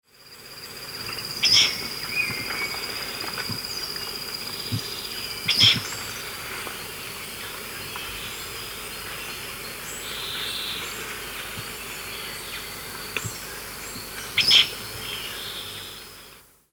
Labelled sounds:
Plain-brown Woodcreeper (Dendrocincla fuliginosa)
- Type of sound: call
- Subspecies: ridgwayi
- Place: El Oro: Reserva Buenaventura 9 km WNW Piñas, Ecuador
- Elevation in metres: 900
- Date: 1995-12-08 10:00